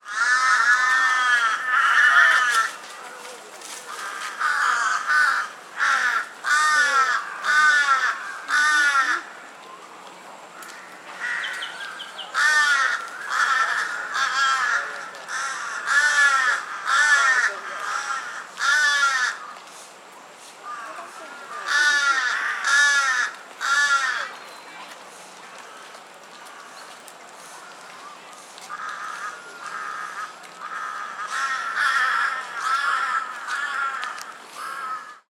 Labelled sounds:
Large-billed Crow (Corvus macrorhynchos)
- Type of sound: call
- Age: adult
- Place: Benchakitti Park, Bangkok, Krung Thep Maha Nakhon, Thailand
- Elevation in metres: 0
- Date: 2023-11-26 09:30